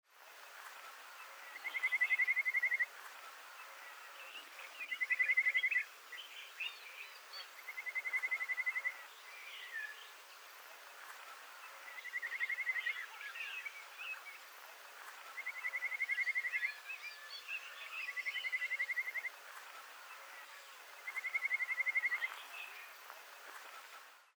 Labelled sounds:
Grey-capped Warbler (Eminia lepida)
- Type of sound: song
- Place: Buyaga, Kibale, Western Region, Uganda
- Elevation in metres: 1200
- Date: 2015-03-10 09:09
- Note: Habitat: shrubland, field, secondary evergreen forest